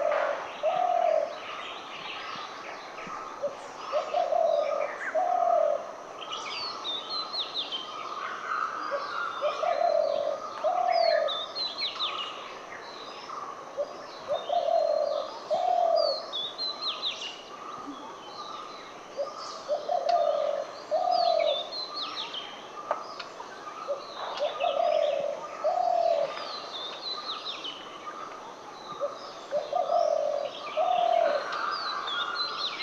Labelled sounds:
Spotted Dove (Spilopelia chinensis)
- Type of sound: song